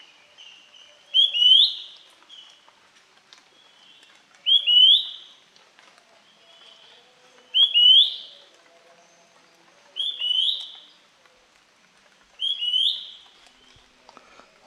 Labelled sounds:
Javan Black-capped Babbler (Pellorneum capistratum)